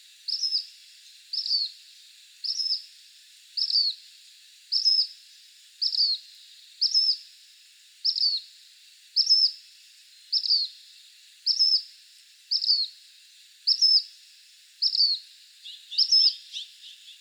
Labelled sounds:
Black Phoebe (Sayornis nigricans)
- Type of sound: dawn song